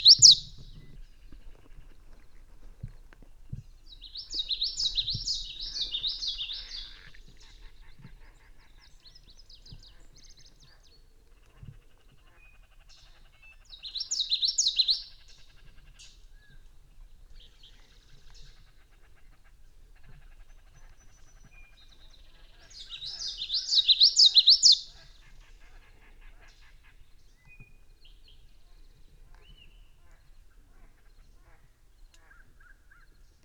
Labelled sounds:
Common Yellowthroat (Geothlypis trichas)
- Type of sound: song